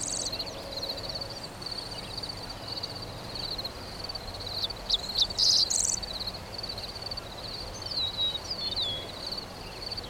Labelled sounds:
Dickcissel (Spiza americana)
- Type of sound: song